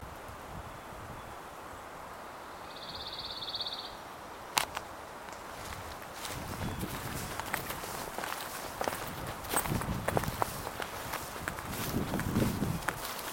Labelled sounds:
Pine Warbler (Setophaga pinus)
- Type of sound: song
- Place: Keene, Peterborough County, Ontario, Canada
- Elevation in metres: 190
- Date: 2015-04-19 08:00